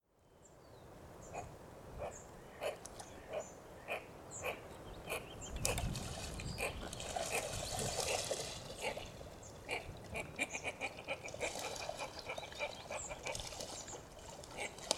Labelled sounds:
Smew (Mergellus albellus)
- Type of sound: call
- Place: Malå Municipality, Västerbottens län, Sweden
- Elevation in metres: 380
- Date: 2020-05-27 06:00
- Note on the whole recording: Two or more birds engaged in courtship, possible maiting. Unattanded diurnal recording